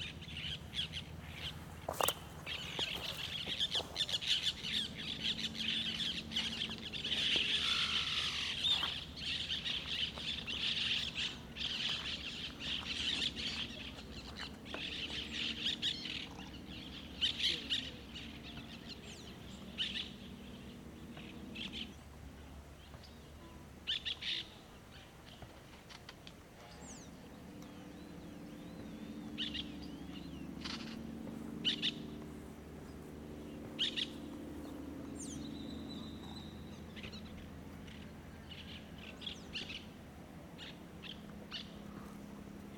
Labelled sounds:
Orange-fronted Parakeet (Eupsittula canicularis)
- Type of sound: call